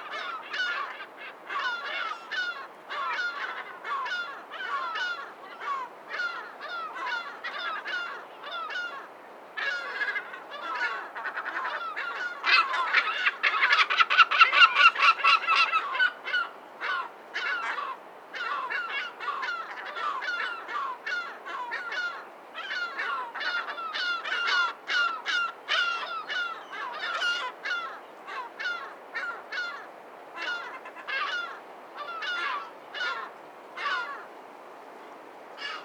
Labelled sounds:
Kelp Gull (Larus dominicanus)
- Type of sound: call